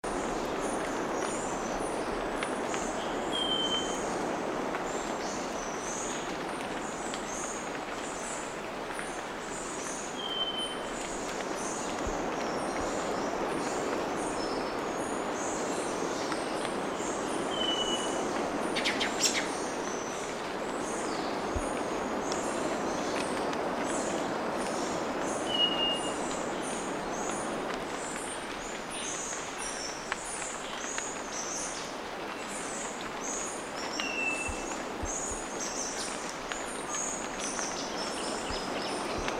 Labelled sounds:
Southern Nightingale-Wren (Microcerculus marginatus)
- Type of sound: call
- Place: Un Poco del Choco, Pichincha, Ecuador
- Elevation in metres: 1700
- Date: 2017-01-12 15:00
- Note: Distant unseen bird, identified by station staff from recording